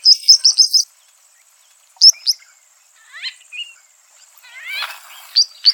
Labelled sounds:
Three-banded Plover (Charadrius tricollaris)
- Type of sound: call
- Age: adult
- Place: City of Matlosana (near Klerksdorp), Southern DC, North West, South Africa
- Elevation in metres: 1400
- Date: 2021-06-12 14:30
- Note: Calling from edge of dam while foraging. Then calling as they fly off